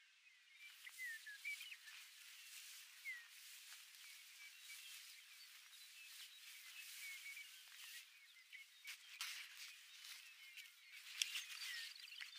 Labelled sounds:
Baird's Sparrow (Centronyx bairdii)
- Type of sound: song